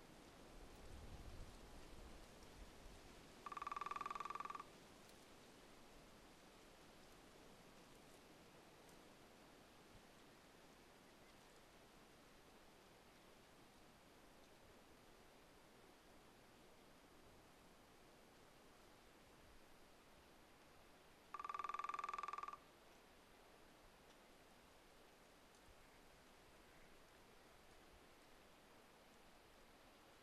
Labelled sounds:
Nuttall's Woodpecker (Dryobates nuttallii)